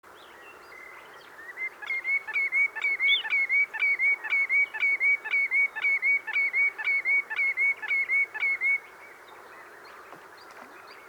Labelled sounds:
Common Redshank (Tringa totanus)
- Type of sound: song
- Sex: male
- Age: adult
- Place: Mariinsko-Posadskiy rayon, Chuvashia, Russian Federation
- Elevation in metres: 50
- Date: 2023-05-16 23:00